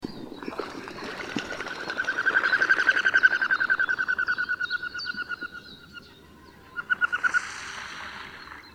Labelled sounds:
Common Goldeneye (Bucephala clangula)
- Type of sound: flight call, wing noise
- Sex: female, male
- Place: Noteć Forest (near Chlebowo), Wielkopolskie Voivodeship, Poland
- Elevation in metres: 70
- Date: 2014-04-12 08:00